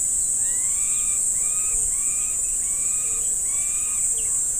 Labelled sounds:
Lanner Falcon (Falco biarmicus)
- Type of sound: call
- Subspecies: abyssinicus
- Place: Valley NE of Coyah, Guinea
- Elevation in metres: 110
- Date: 2022-02-13 18:00
- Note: A pair very talkative, probably soon in breeding condition